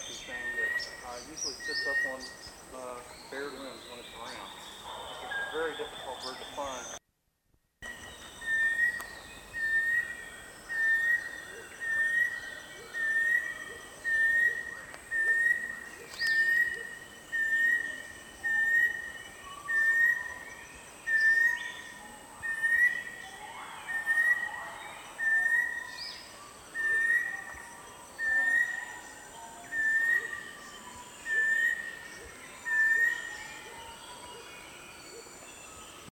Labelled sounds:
Dwarf Koel (Microdynamis parva)
- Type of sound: song